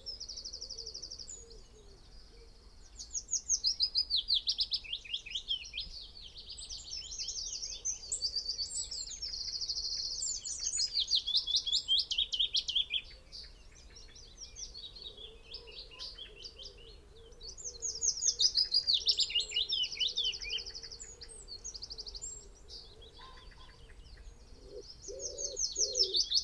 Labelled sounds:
Willow Warbler (Phylloscopus trochilus)